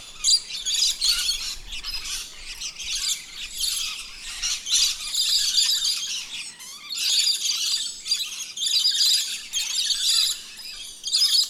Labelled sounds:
Red-collared Lorikeet (Trichoglossus rubritorquis)
- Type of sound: call